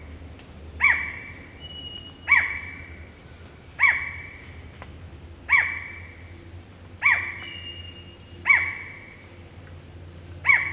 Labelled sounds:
Barred Forest Falcon (Micrastur ruficollis)
- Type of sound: song